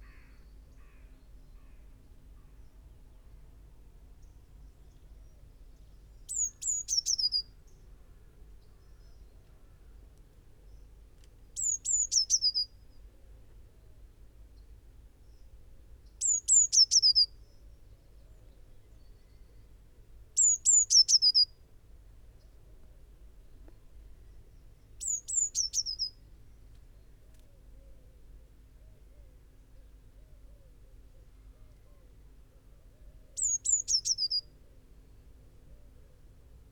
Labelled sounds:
Eurasian Blue Tit (Cyanistes caeruleus)
- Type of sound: call